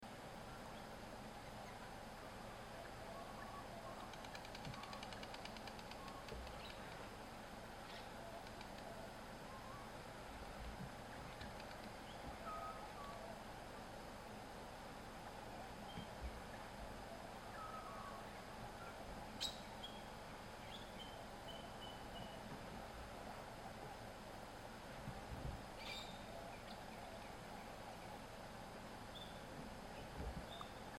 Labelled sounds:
Northern Rosella (Platycercus venustus)
- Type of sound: call
- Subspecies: venustus
- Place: Rum Jungle, Coomalie Shire, Northern Territory, Australia
- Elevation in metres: 90
- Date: 2017-04-15 08:00
- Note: Two birds calling quietly in a gum tree